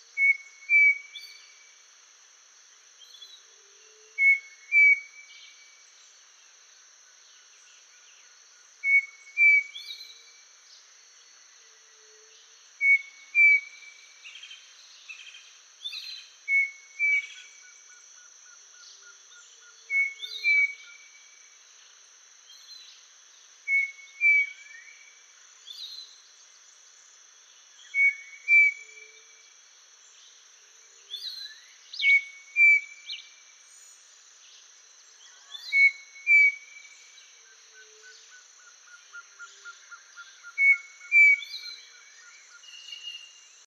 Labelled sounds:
Gartered Trogon (Trogon caligatus)
- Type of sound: song